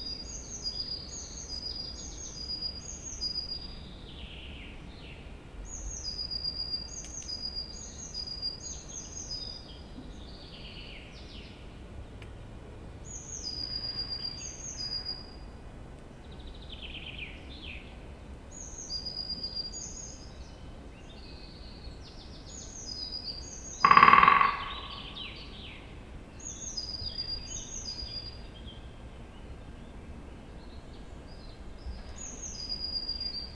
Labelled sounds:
Great Spotted Woodpecker (Dendrocopos major)
- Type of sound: drumming